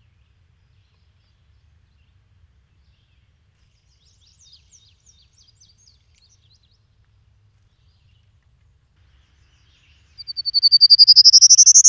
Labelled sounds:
Prairie Warbler (Setophaga discolor)
- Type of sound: song